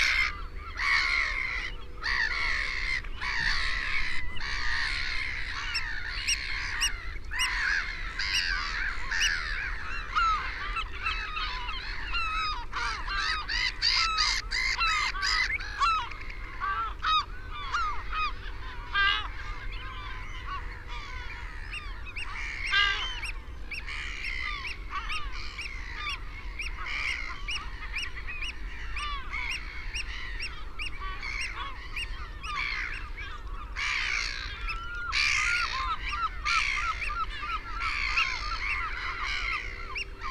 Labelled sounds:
Eurasian Oystercatcher (Haematopus ostralegus)